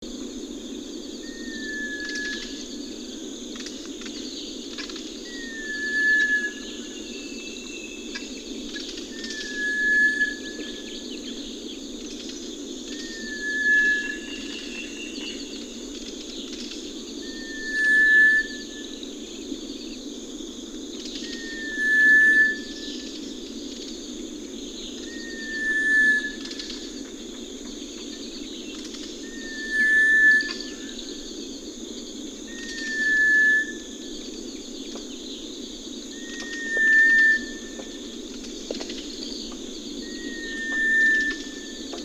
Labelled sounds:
Hook-billed Vanga (Vanga curvirostris)
- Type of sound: song
- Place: Vohibinany, Toamasina, Madagascar
- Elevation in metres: 30
- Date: 2010-11-26 08:00